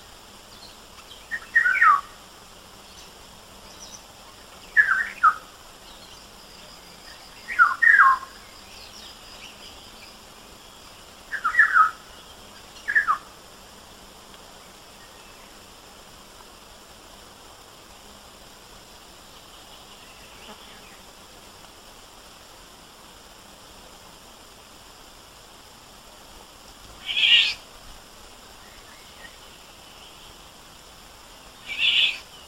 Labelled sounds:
Eurasian Golden Oriole (Oriolus oriolus)
- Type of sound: song